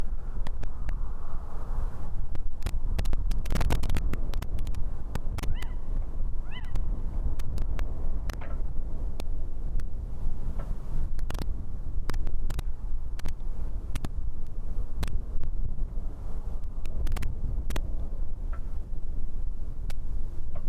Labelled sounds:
Little Owl (Athene noctua)
- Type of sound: call
- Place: Fléron, Liège, Wallonie, Belgium
- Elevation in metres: 200
- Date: 2022-04-19 22:54